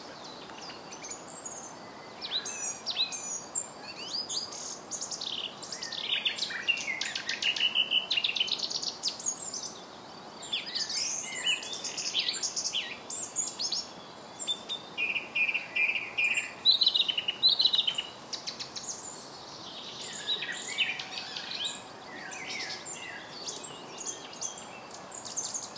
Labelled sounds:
Common Nightingale (Luscinia megarhynchos)
- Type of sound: song